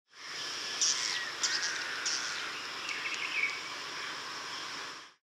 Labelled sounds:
Edible-nest Swiftlet (Aerodramus fuciphagus)
- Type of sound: call
- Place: Port Blair, South Andaman County, Andaman and Nicobar Islands, India
- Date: 2017-04-25 4:50